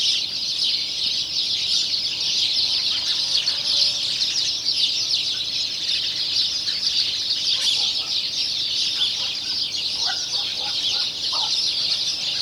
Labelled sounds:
House Sparrow (Passer domesticus)
- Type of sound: call